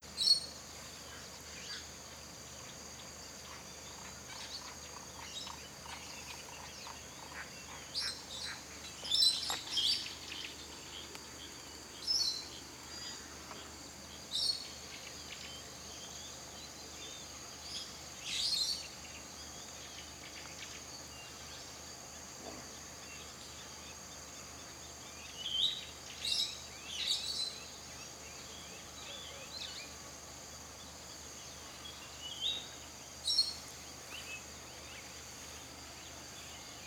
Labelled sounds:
Meyer's Parrot (Poicephalus meyeri)
- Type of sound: call
- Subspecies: saturatus
- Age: adult
- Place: Keekorok Lodge, Mara, Narok County, Kenya
- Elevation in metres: 1600
- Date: 2022-10-04 08:11
- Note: In riverine woodland along Keekorok stream. Chinspot Batis wing-snapping at 0:03. Amplified and high pass filter applied